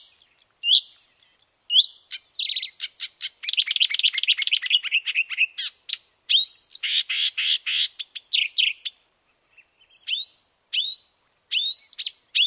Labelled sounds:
Marsh Warbler (Acrocephalus palustris)